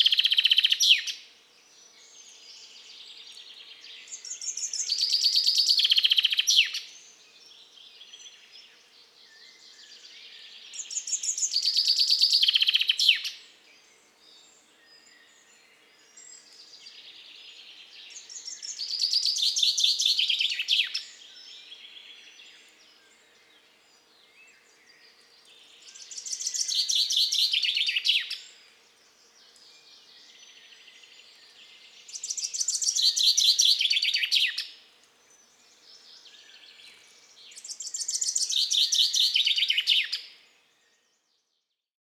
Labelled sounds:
Common Chaffinch (Fringilla coelebs)
- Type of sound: song